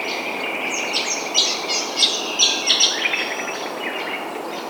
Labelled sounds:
Brown Honeyeater (Lichmera indistincta)
- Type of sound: song
- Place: Maroochy Wetlands, Bli Bli, Queensland, Australia
- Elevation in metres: 10
- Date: 2015-07-07 08:24